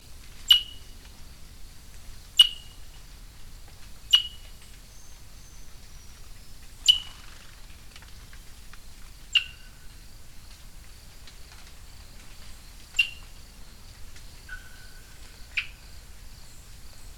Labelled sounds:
Slaty Bristlefront (Merulaxis ater)